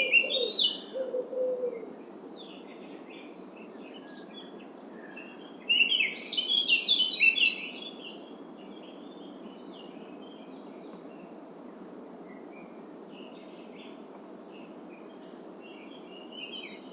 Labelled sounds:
Eurasian Blackcap (Sylvia atricapilla)
- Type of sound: song